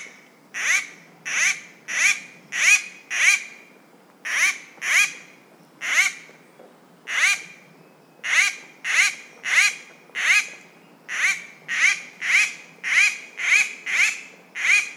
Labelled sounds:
Azure-hooded Jay (Cyanolyca cucullata)
- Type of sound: call